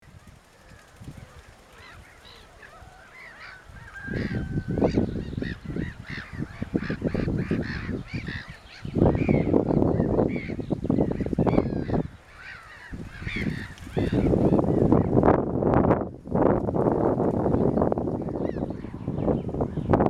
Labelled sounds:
Black-headed Gull (Chroicocephalus ridibundus)
- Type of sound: call, flight call
- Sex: female, male
- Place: Medyn, Pidvolochys'kyi district, Ternopil's'ka oblast, Ukraine
- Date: 2018-04-08 11:04